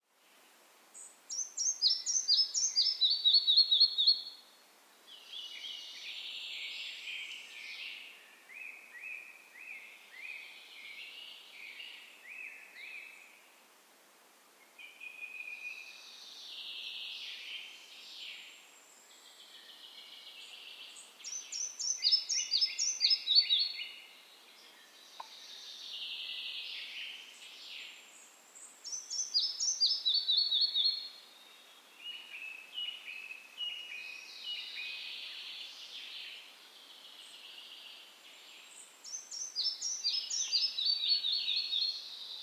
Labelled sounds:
Red-breasted Flycatcher (Ficedula parva)
- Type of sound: song
- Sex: male
- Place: Stolowe Mts. Nat. Park, kłodzki, Województwo dolnośląskie, Poland
- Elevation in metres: 600
- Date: 2022-05-18 10:15
- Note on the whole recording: beech forest, such as XC743041